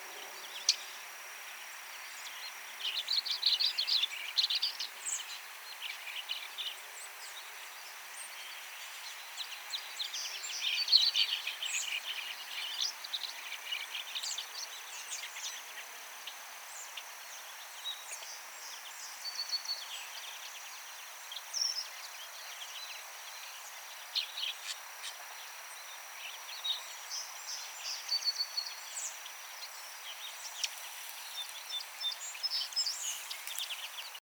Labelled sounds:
Lincoln's Sparrow (Melospiza lincolnii)